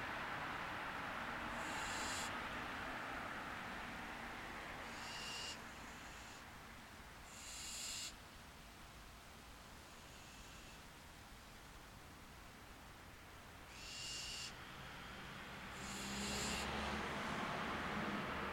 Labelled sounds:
Western Barn Owl (Tyto alba)
- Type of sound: begging call